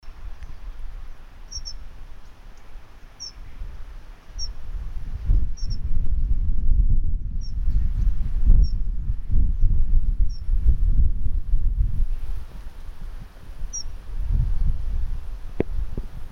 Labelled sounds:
Dunnock (Prunella modularis)
- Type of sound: call
- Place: Gmina Świątki (near Kwiecewo), olsztyński, Warmińsko-Mazurskie, Poland
- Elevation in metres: 110
- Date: 2020-10-02 11:00